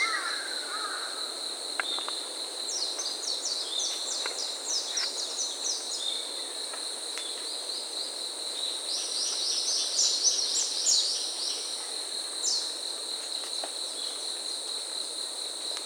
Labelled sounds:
Okinawa Robin (Larvivora namiyei)
- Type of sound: song